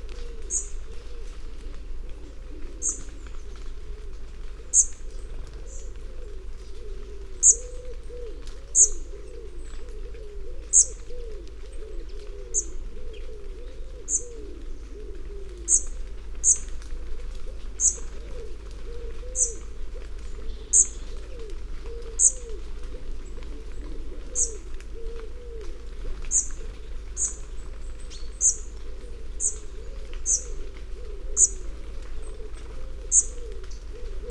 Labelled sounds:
Spotted Flycatcher (Muscicapa striata)
- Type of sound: call